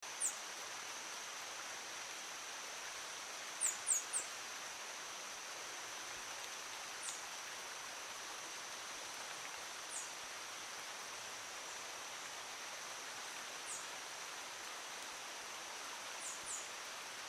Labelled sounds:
Olive Finch (Arremon castaneiceps)
- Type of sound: song
- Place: Mindo, Pichincha, Ecuador
- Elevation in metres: 1500
- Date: 2006-04-11 10:00